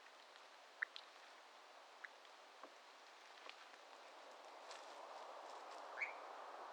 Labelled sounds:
European Nightjar (Caprimulgus europaeus)
- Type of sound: call
- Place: Själsövägen, Gotland, Sweden
- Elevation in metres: 40
- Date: 2015-05-27 01:23